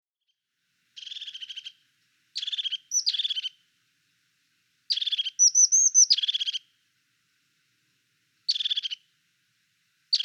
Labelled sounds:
European Crested Tit (Lophophanes cristatus)
- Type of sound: call and song
- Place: Hoge Venen, Liége, Belgium
- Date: 2009-03-21